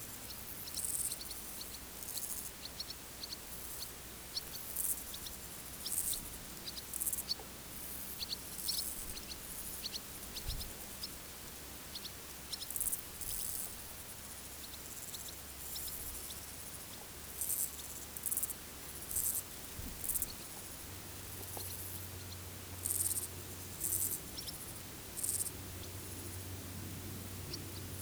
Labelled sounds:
Meadow Grasshopper (Pseudochorthippus parallelus)